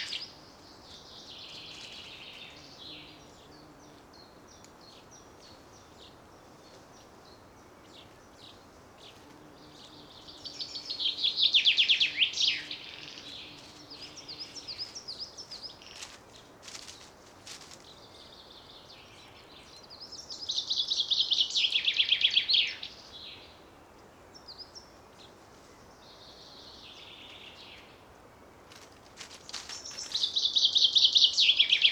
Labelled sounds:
Common Chaffinch (Fringilla coelebs)
- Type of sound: song